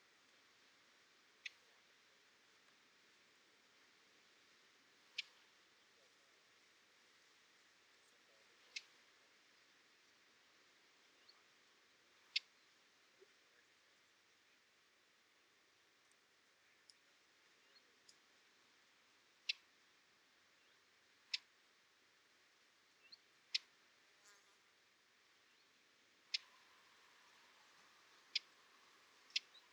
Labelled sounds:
Blyth's Reed Warbler (Acrocephalus dumetorum)
- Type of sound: call
- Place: Île-de-Sein, Finistère, Bretagne, France
- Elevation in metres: 0
- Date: 2020-09-01 08:00